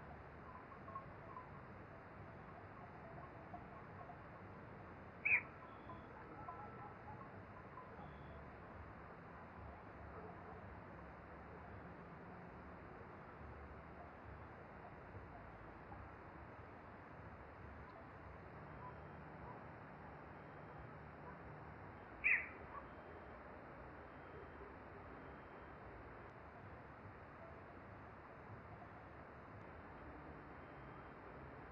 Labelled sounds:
Little Bittern (Ixobrychus minutus)
- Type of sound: flight call